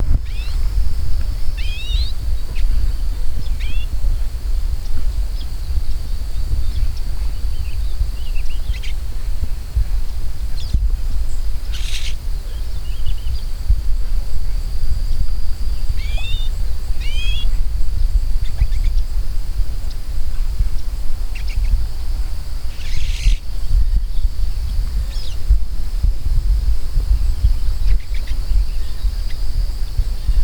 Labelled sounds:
Pine Siskin (Spinus pinus)
- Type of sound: flight call
- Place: Ogontz Bay Boat Launch, Delta County, Michigan, United States
- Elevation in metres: 180
- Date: 2023-09-14 10:30
- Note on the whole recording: Unmodified recording of restless flock of Pine Siskins, landing briefly in trees or on cattails in marsh, then circling and relanding elsewhere. Their activity may have been affected by a flock of American Goldfinches (XC830026) that was also flying around the boat launch, but the two flocks did not seem to mingle. Sunny, temperature in high 60s